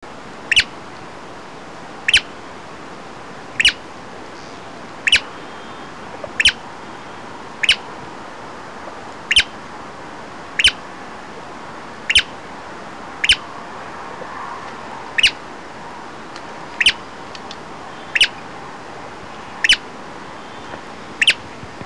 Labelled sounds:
Many-colored Rush Tyrant (Tachuris rubrigastra)
- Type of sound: call
- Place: Huacarpay lake and wetlands - Cusco, Peru
- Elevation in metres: 3080
- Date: 2008-07-29 07:00